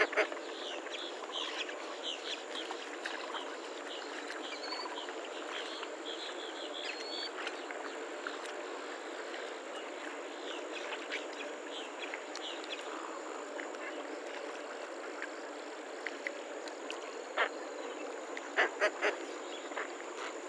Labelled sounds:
Roseate Spoonbill (Platalea ajaja)
- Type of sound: call